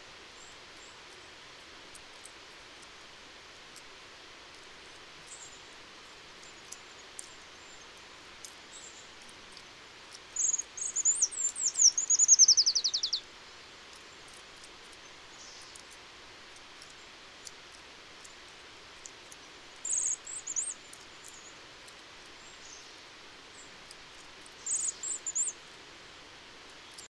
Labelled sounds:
Eurasian Treecreeper (Certhia familiaris)
- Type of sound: song